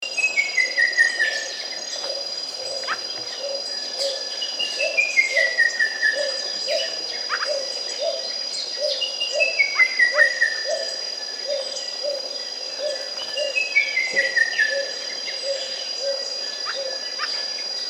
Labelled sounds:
Narina Trogon (Apaloderma narina)
- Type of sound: call
- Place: Kurisa Moya, Tzaneen, Limpopo, South Africa
- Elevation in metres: 1500
- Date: 2019-01-15 07:30
- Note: The Bushshrike is actually calling in the foreground